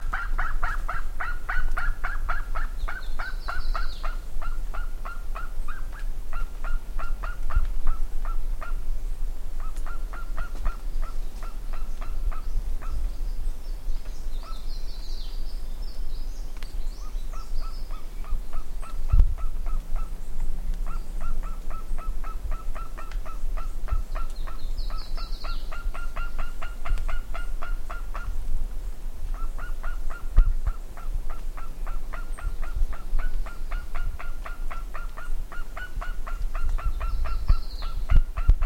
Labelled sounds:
Bearded Guan (Penelope barbata)
- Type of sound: alarm calling
- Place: Tapichalaca Reserve, Ecuador
- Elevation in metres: 2600
- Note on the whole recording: agitated vocalization!!!